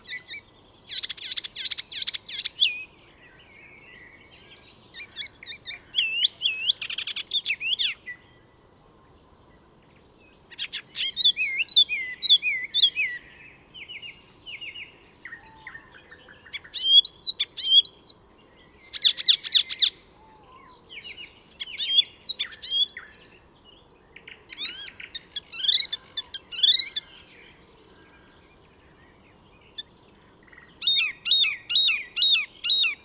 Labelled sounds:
Icterine Warbler (Hippolais icterina)
- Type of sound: song